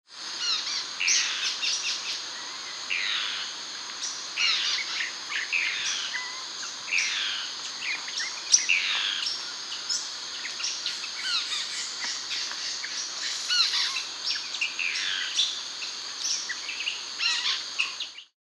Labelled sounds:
White-flanked Antwren (Myrmotherula axillaris)
- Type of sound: call
- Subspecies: axillaris
- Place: Brownsberg, Brokopondo, Suriname
- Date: 2014-03-20 11:00